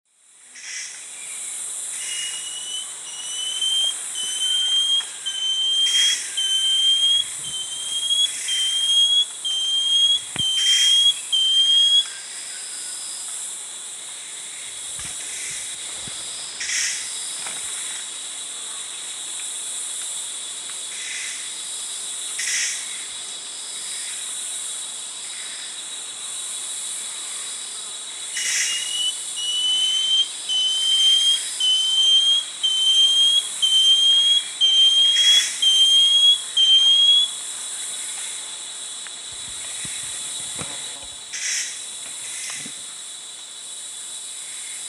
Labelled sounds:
Banded Antbird (Dichrozona cincta)
- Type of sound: song
- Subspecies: stellata
- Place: Orellana: Right (s) bank Río Napo opposite 'La Selva Lodge' and 'Sacha Lodge', Ecuador
- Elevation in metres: 235